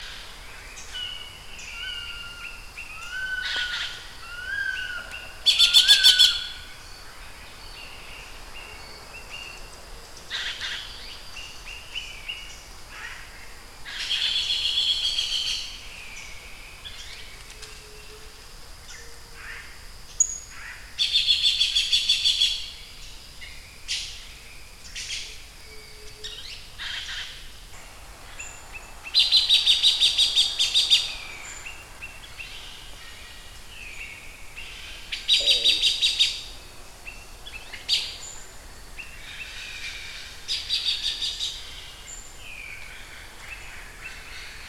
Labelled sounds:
Red-crowned Ant Tanager (Habia rubica)
- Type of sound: call
- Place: Barranca el Choncho, Jalisco, Mexico
- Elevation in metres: 200
- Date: 2002-03-29 06:30
- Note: ID certainty 80%. (Archiv. tape 143 side B track 22 seq. A)